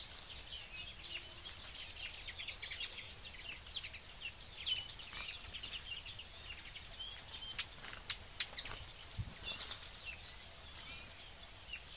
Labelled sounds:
Common Linnet (Linaria cannabina)